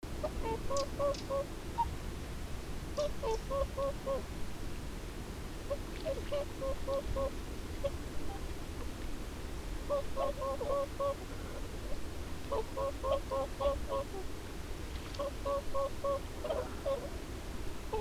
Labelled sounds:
Whooper Swan (Cygnus cygnus)
- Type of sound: call
- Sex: female, male
- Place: Popowo Koscielne, Poland
- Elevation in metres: 80
- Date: 2013-04-01 14:00
- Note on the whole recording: Probably single male and single female in weak interaction in traditional stoop place on migration in the time of weather breakdown, , birds feeding and observing potential mates